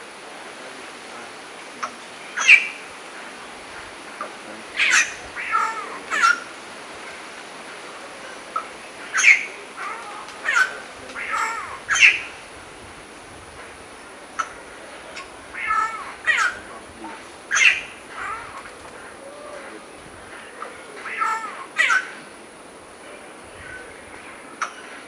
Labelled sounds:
Splendid Starling (Lamprotornis splendidus)
- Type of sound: song